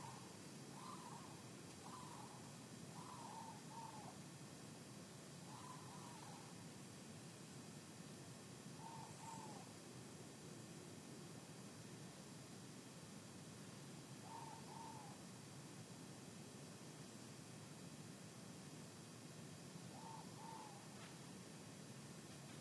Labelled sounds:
Ivory-breasted Pitta (Pitta maxima)
- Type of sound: song